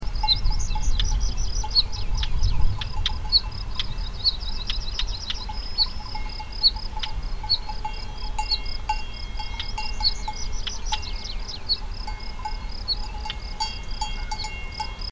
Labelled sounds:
Northern Wheatear (Oenanthe oenanthe)
- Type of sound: alarm call
- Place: Trento, Provincia di Trento, Trentino-Alto Adige, Italy
- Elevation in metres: 1600
- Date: 2019-07-05 14:40